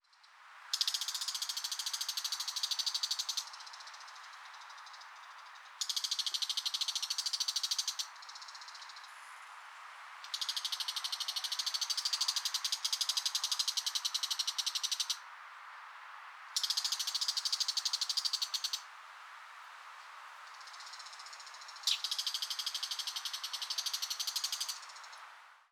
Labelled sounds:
Bull-headed Shrike (Lanius bucephalus)
- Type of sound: call
- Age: adult
- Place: Suncheon-si, Jeollanam-do, South Korea
- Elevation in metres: 10
- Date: 2023-04-17 15:00